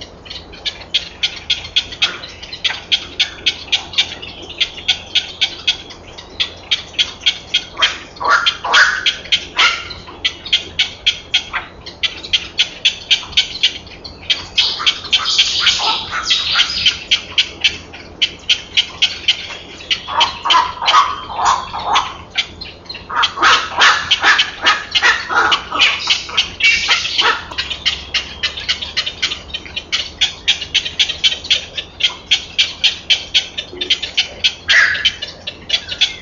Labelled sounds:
Black-crowned Night Heron (Nycticorax nycticorax)
- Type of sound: call